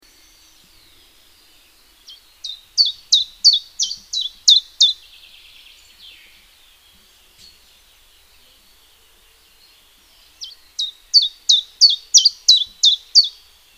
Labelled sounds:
Common Chiffchaff (Phylloscopus collybita)
- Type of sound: song
- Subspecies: collybita
- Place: Forest near Fatten (Las w pobliżu Tuczna), Poland
- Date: 2010-05-12 16:00
- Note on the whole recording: subspecies near certain - probable